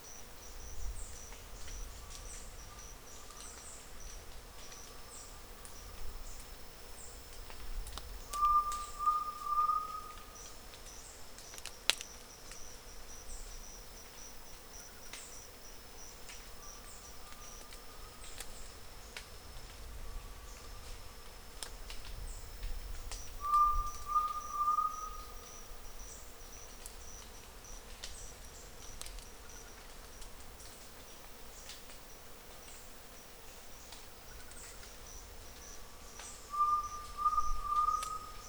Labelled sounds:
Undulated Tinamou (Crypturellus undulatus)
- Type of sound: song